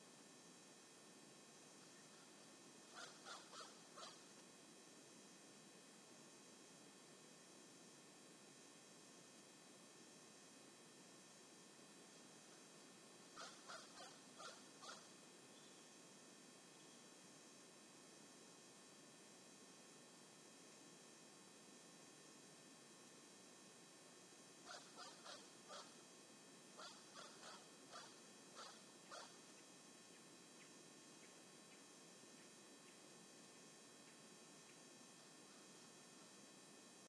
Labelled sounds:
Long-billed Crow (Corvus validus)
- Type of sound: flight call